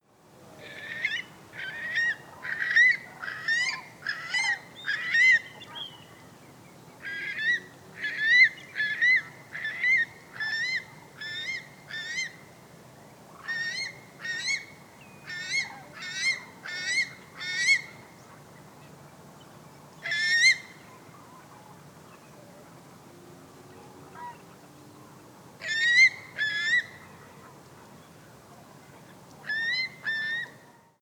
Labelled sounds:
Eurasian Curlew (Numenius arquata)
- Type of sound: alarm call, flight call
- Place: Yumurtalık Lagünleri Milli Parkı (Halep çamı ormanı), Adana, Turkey
- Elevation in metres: 0
- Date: 2020-12-13 17:00
- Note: High-pass filtered (250Hz, 6dB). d100 + clippy em272 stereo